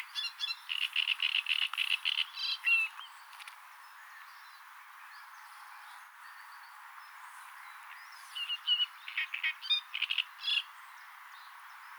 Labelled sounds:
Great Reed Warbler (Acrocephalus arundinaceus)
- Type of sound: song
- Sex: male
- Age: adult
- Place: Loosdrecht, Wijdemeren, Noord-Holland, Netherlands
- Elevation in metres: 0
- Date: 2021-05-27 13:15